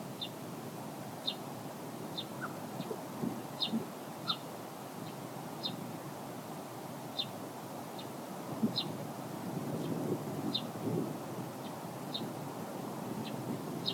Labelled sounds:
Eurasian Tree Sparrow (Passer montanus)
- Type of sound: call